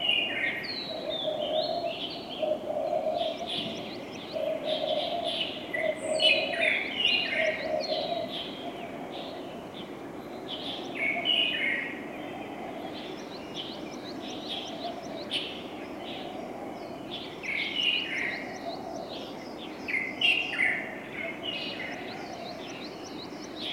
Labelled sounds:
Pale Thrush (Turdus pallidus)
- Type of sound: call